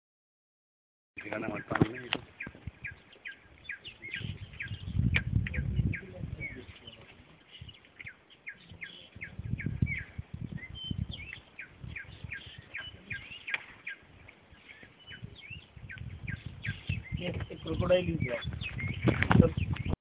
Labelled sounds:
Pin-striped Tit-Babbler (Mixornis gularis)
- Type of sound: call
- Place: South 24 Parganas, West Bengal, Sunderbans, India
- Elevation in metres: 10
- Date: 2013-03-05 00:30